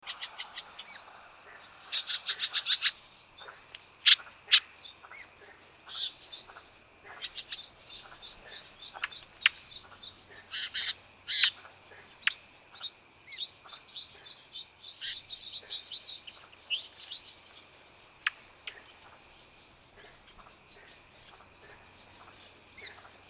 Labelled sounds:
Brown-backed Honeyeater (Ramsayornis modestus)
- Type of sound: call
- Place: Abbatoir Swamp, Julatten, Queensland, Australia
- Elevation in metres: 400
- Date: 2015-12-31 16:45